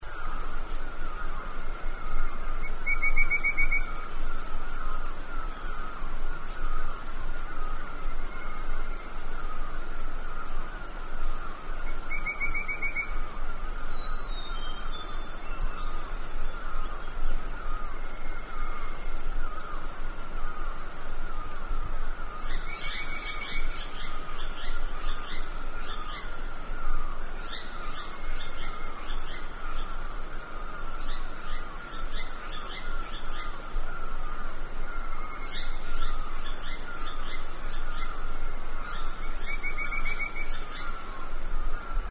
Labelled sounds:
Rufous-capped Babbler (Cyanoderma ruficeps)
- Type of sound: song
- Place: Eaglenest Wildlife Sanctuary, Arunachal Pradesh, India
- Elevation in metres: 2200
- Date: 2011-04-16 07:00
- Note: not seen calling but present